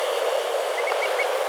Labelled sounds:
Eurasian Whimbrel (Numenius phaeopus)
- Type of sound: call
- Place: Sandy Hook, Monmouth Co., NJ, United States
- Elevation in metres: 0
- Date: 2021-09-17 07:30